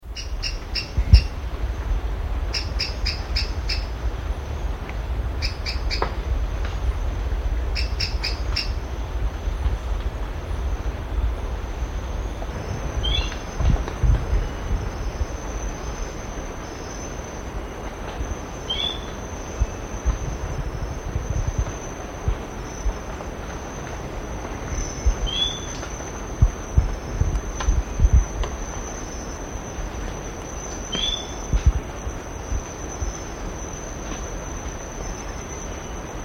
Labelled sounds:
Scale-crested Pygmy Tyrant (Lophotriccus pileatus)
- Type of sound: song
- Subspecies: squamaecrista
- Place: Esmeraldas: Mache-Chindul Hills: Estación Biológica Jatun Sacha Bilsa, Ecuador
- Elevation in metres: 550
- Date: 1999-10-20 08:30